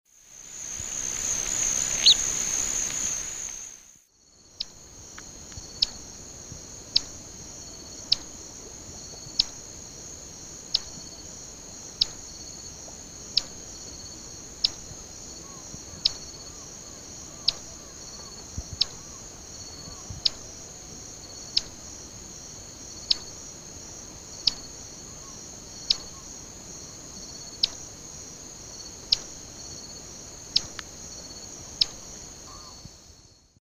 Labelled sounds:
Ladder-tailed Nightjar (Hydropsalis climacocerca)
- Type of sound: call, two call types
- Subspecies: climacocerca
- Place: Loreto: Río Cushabatay, 50 km WNW of Contanama, Peru
- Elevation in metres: 160